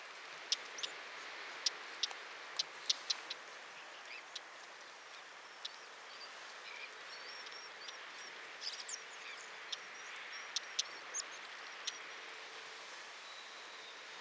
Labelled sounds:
Northern Wheatear (Oenanthe oenanthe)
- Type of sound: call
- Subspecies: leucorhoa
- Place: Île-de-Sein, Finistère, Bretagne, France
- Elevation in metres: 0
- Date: 2021-09-20 08:00